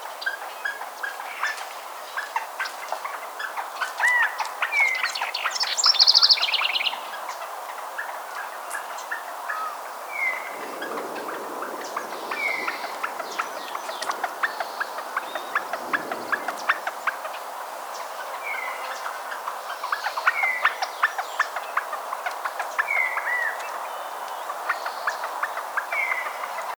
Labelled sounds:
Northern Flicker (Colaptes auratus)